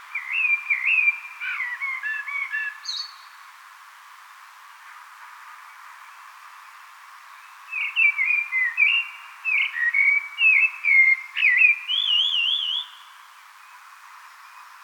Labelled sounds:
Common Blackbird (Turdus merula)
- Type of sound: song